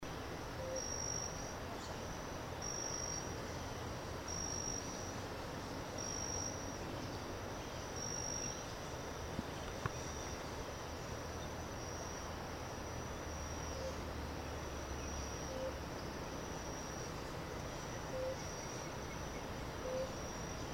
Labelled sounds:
Blue Ground Dove (Claravis pretiosa)
- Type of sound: call
- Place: Río Santiago Nature Resort, Masica, Atlántida, Honduras
- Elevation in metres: 160
- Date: 2016-02-02 07:00